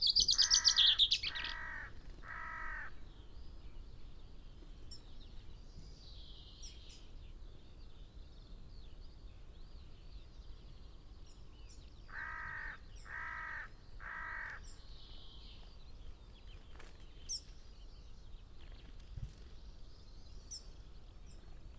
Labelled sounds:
Common Chaffinch (Fringilla coelebs)
- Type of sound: call, song
- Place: Ryedale District (near West Heslerton), North Yorkshire, England, United Kingdom
- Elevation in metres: 150
- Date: 2018-02-21 07:33